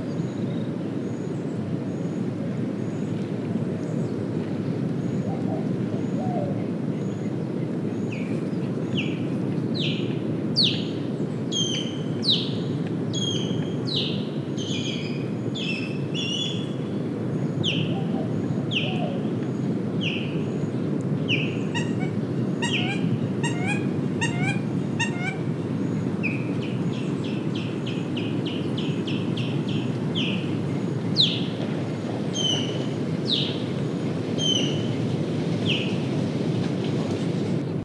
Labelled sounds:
Western Osprey (Pandion haliaetus)
- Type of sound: call